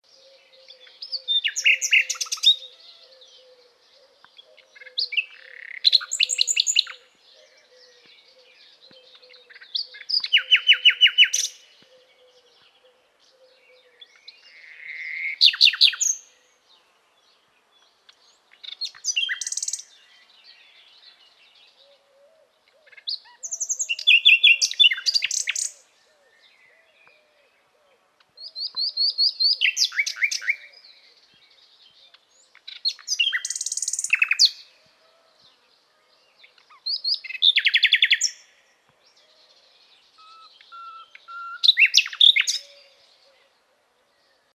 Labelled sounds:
Common Nightingale (Luscinia megarhynchos)
- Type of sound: song
- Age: adult
- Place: Otok Pag, Vlašići and environment, Croatia
- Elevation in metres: 10
- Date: 2022-05-22 07:46